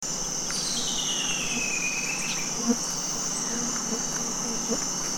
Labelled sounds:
Straight-billed Woodcreeper (Dendroplex picus)
- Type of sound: song
- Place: Purus River, Boca do Acre, State of Amazonas, Brazil
- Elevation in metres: 150
- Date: 2017-07-21 07:00